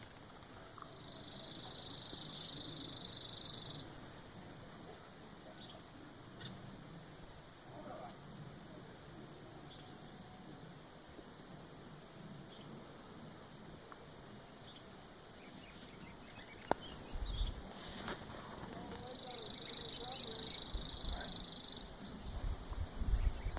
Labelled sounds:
Chipping Sparrow (Spizella passerina)
- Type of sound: song
- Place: Silver City, Grant County, New Mexico, United States
- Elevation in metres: 2400
- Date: 2016-04-13 12:30